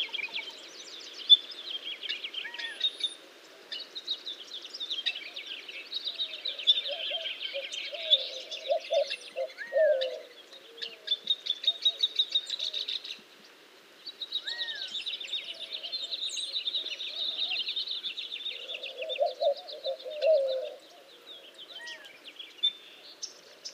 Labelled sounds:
White-winged Dove (Zenaida asiatica)
- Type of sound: song